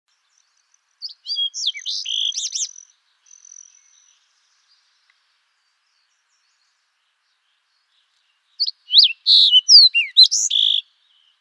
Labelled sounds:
Slate-colored Fox Sparrow (Passerella schistacea)
- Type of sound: song
- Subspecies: canescens
- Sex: male
- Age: adult
- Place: Kingston Canyon, Toiyabe Range, Nevada, United States
- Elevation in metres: 2100
- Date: 2018-06-06 09:50
- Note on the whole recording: based on call notes here, this population is part of schistacea group, unlike topotypical canescens; singing from the top of a Cercocarpis on the lower slope; interval altered at 0:49, after which in response to playback of call notes from Colorado; individual no 5 recorded here on this date